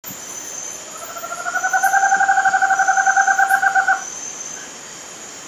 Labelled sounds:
Tropical Screech Owl (Megascops choliba)
- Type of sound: alarm call, song
- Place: Santa Rita do Novo Destino, Goiás, Chácara Jayrson, Brazil
- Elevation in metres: 500
- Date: 2018-02-07 19:16